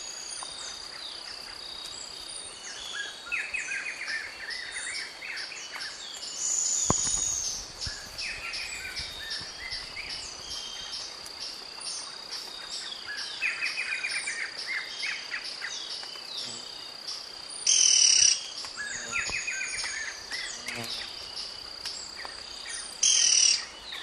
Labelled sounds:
Scale-crested Pygmy Tyrant (Lophotriccus pileatus)
- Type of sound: song